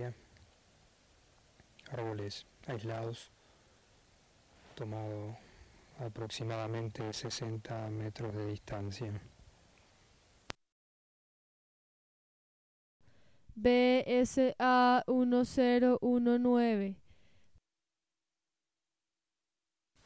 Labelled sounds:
Black-billed Mountain Toucan (Andigena nigrirostris)
- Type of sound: song